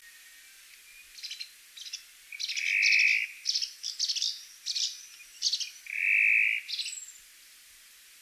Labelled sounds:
Rufous-breasted Chat-Tyrant (Ochthoeca rufipectoralis)